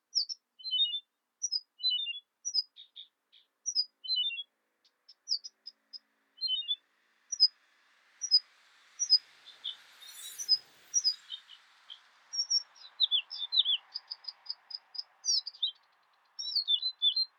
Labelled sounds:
Blyth's Reed Warbler (Acrocephalus dumetorum)
- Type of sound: song